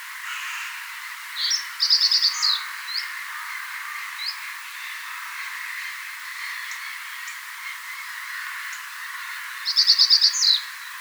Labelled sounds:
Common Reed Bunting (Emberiza schoeniclus)
- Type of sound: song